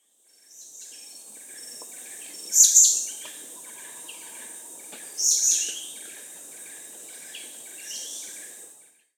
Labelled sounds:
Vernal Hanging Parrot (Loriculus vernalis)
- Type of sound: flight call
- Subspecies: phileticus
- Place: Trail to Krung Ching Waterfall, Khao Luang National Park, Thailand
- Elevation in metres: 300
- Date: 2016-04-20 08:30